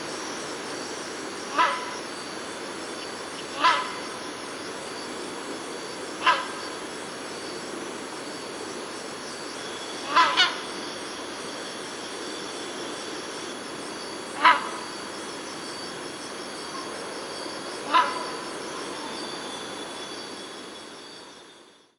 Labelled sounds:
Rhinoceros Hornbill (Buceros rhinoceros)
- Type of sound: call